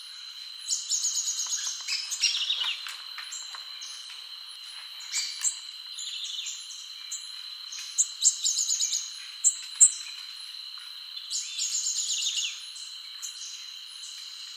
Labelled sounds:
Plumbeous-crowned Tyrannulet (Phyllomyias plumbeiceps)
- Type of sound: call
- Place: Reinita Cielo Azul ProAves Reserve, Santander, Colombia
- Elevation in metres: 1400
- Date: 2016-12-24 06:30